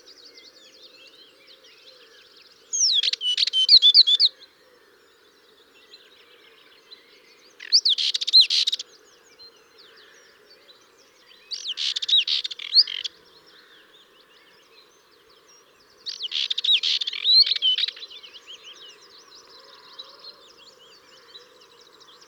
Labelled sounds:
Dartford Warbler (Curruca undata)
- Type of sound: song